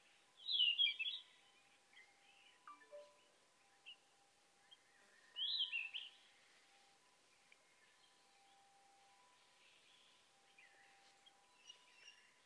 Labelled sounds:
Yellow-rumped Flycatcher (Ficedula zanthopygia)
- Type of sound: song